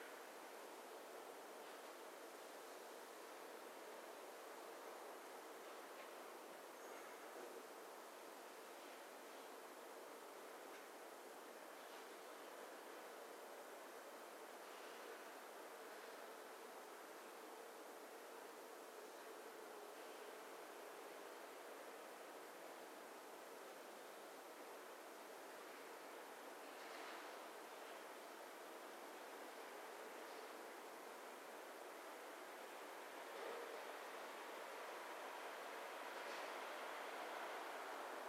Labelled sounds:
Hooded Crow (Corvus cornix)